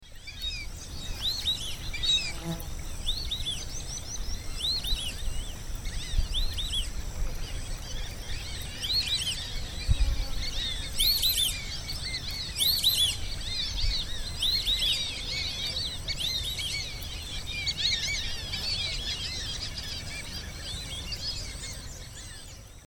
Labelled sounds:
White-faced Whistling Duck (Dendrocygna viduata)
- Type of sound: call
- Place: Réserve de la Rusizi, Burundi
- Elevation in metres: 770
- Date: 2011-02-05 08:40